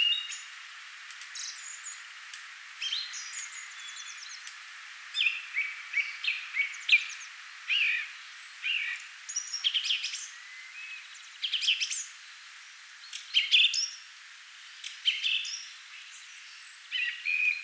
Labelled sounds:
Song Thrush (Turdus philomelos)
- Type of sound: song